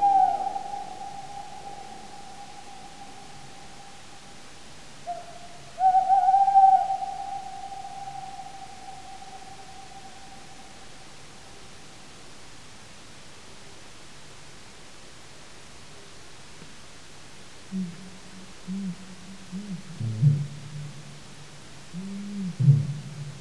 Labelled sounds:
Eurasian Bittern (Botaurus stellaris)